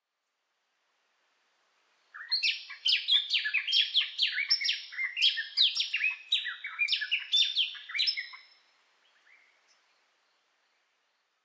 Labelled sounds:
Annam Limestone Babbler (Gypsophila annamensis)
- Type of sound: song
- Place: Pha Ngern valley and viewpoint, Vang Vieng, Vientiane Province, Laos
- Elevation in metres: 500
- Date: 2021-01-07 08:20
- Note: The nasal wheee call maybe an oriole (Maroon?)